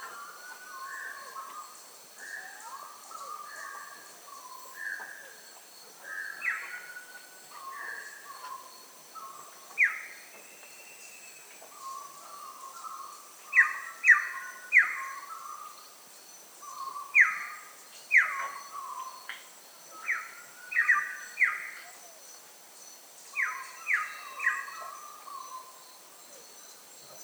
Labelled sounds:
Scarlet-rumped Cacique (Cacicus microrhynchus)